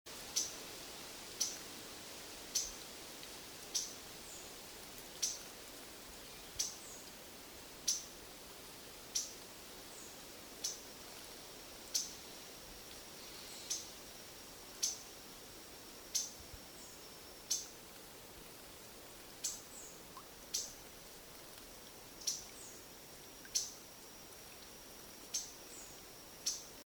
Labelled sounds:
Black-goggled Tanager (Trichothraupis melanops)
- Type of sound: call
- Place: Atibaia, SP, Brazil
- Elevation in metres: 950
- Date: 2012-09-03 08:00